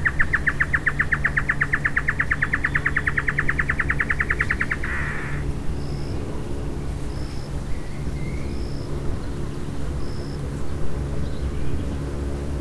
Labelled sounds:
Great Antshrike (Taraba major)
- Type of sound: song